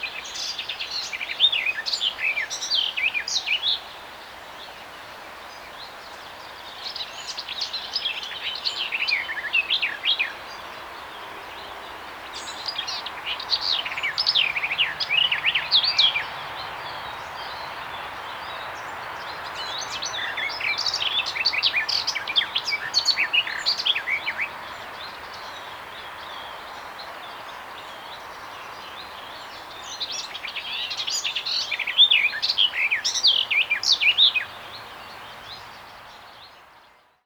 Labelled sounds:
Garden Warbler (Sylvia borin)
- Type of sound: song